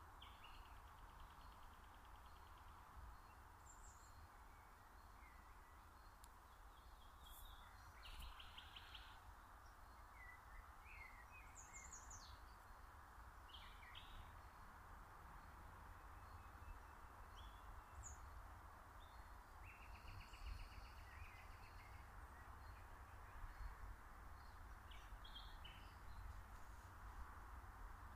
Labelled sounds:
Marsh Tit (Poecile palustris)
- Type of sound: call